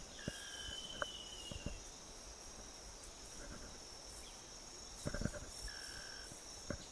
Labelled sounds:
Northern Bentbill (Oncostoma cinereigulare)
- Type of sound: song
- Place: TCU Research Station, Costa Rica
- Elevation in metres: 700
- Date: 2011-05-24 06:45